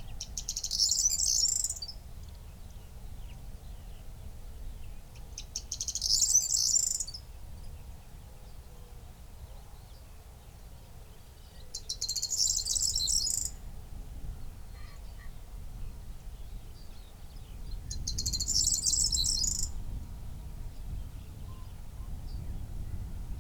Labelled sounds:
Corn Bunting (Emberiza calandra)
- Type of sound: song